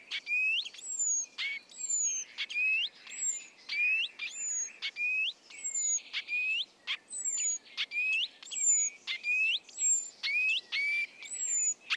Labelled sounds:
Icterine Warbler (Hippolais icterina)
- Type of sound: song
- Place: Starrkärret, Mellby, Öland, Sweden
- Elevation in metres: 10
- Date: 2019-06-06 03:21
- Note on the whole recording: Aberrant, rather slow and quiet song from a thick bush. Before dawn, dark. Compare XC478611. The same bird as XC480918. At 02:00 starts a section with slightly more variation